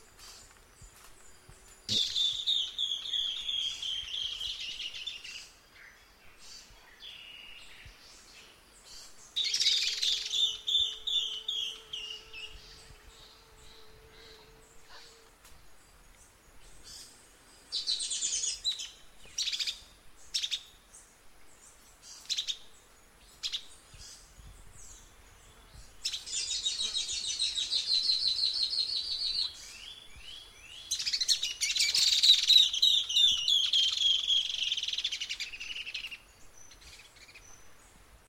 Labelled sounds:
Coiba Spinetail (Cranioleuca dissita)
- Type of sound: call